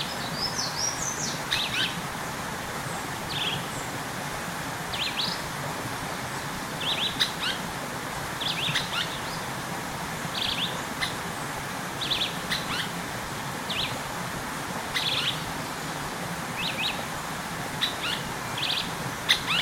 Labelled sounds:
White-eyed Foliage-gleaner (Automolus leucophthalmus)
- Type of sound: call